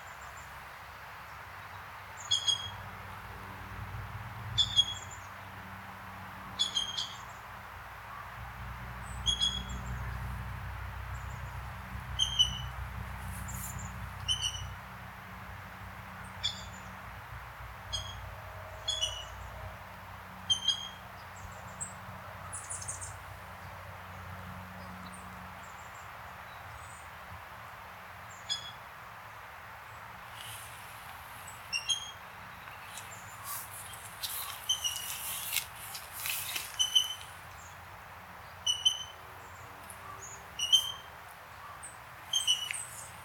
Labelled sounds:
Virginia Rail (Rallus limicola)
- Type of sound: call